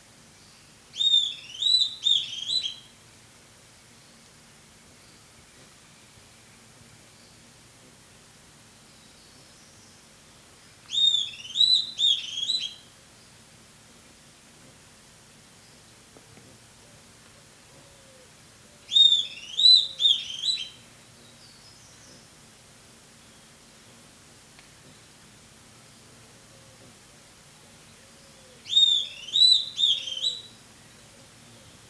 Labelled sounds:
Southern Antpipit (Corythopis delalandi)
- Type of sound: song